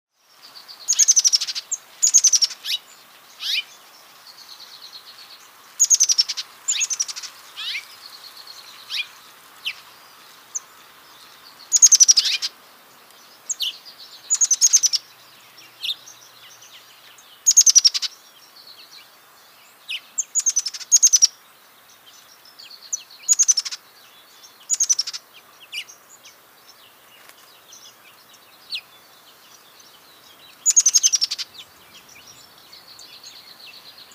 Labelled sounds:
Bridled Titmouse (Baeolophus wollweberi)
- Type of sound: call
- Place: Cave Creek Ranch, Portal, Cochise County, Arizona, United States
- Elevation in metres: 1500
- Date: 2015-03-30 15:06
- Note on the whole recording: on top of small tree with active bird feeders